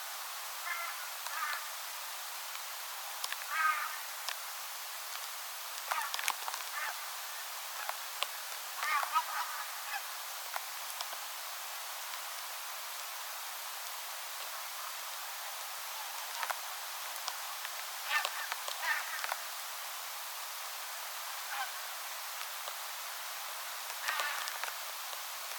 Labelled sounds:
Tundra Bean Goose (Anser serrirostris)
- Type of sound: nocturnal flight call
- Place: Bremerhaven, Bremen, Germany
- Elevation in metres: 10
- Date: 2020-10-06 00:00